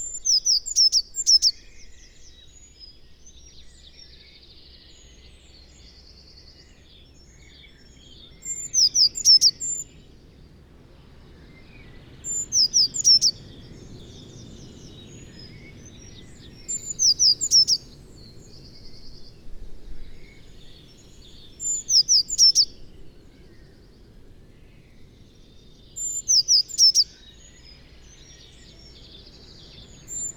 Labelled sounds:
Eurasian Blue Tit (Cyanistes caeruleus)
- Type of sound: song